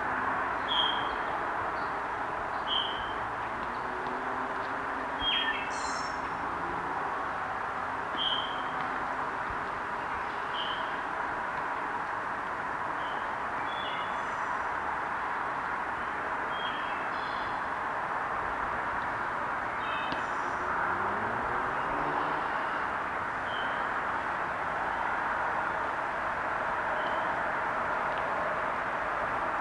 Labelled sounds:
Wood Thrush (Hylocichla mustelina)